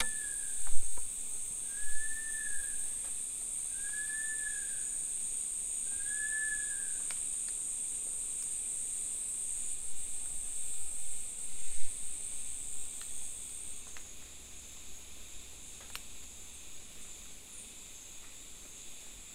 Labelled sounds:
Long-billed Woodcreeper (Nasica longirostris)
- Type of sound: song
- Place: Chiroisla, Orellana, Ecuador
- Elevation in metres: 220
- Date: 2014-08-06 11:30